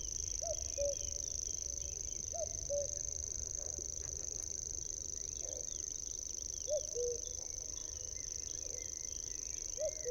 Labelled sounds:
Common Grasshopper Warbler (Locustella naevia)
- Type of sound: song